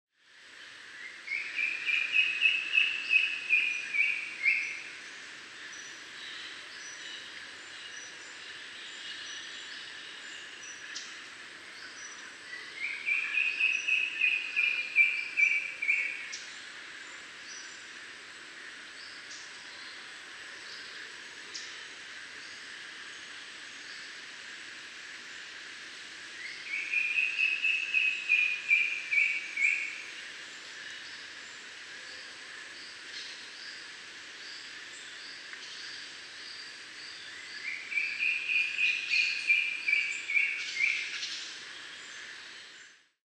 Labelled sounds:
Cocoa Woodcreeper (Xiphorhynchus susurrans)